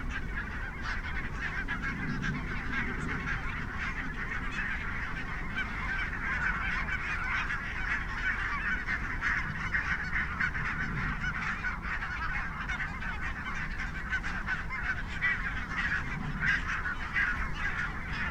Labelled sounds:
Barnacle Goose (Branta leucopsis)